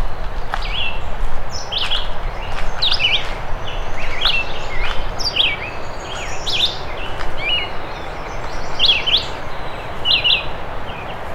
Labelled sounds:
Red-eyed Vireo (Vireo olivaceus)
- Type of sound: song